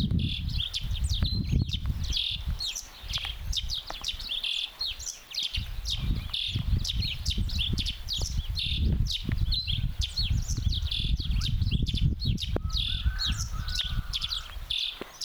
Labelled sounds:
Cape Sparrow (Passer melanurus)
- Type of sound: call